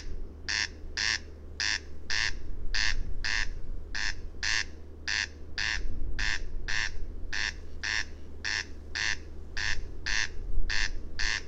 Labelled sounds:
Corn Crake (Crex crex)
- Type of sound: song